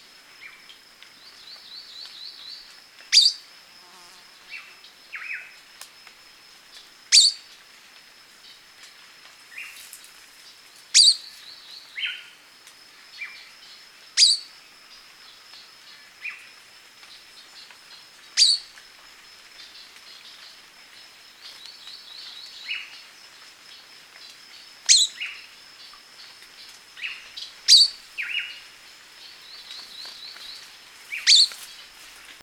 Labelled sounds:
Restinga Tyrannulet (Phylloscartes kronei)
- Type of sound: call